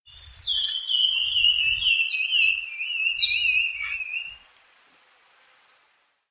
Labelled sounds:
Rufous-browed Peppershrike (Cyclarhis gujanensis)
- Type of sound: call
- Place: Matoury, La Levée, French Guiana
- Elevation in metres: 10
- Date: 2018-10-12 09:30